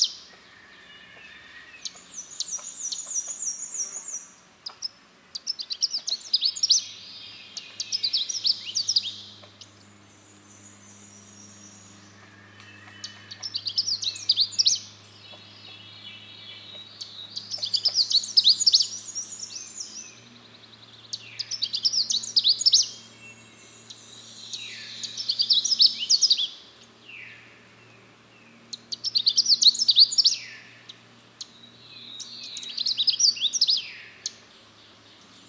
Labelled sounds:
Canada Warbler (Cardellina canadensis)
- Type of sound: song